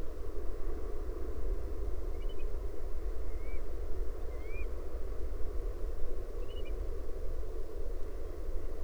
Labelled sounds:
Little Grebe (Tachybaptus ruficollis)
- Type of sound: call
- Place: Tacumshin Lake (East End), County Wexford, Ireland
- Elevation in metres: 0
- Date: 2023-08-09 04:30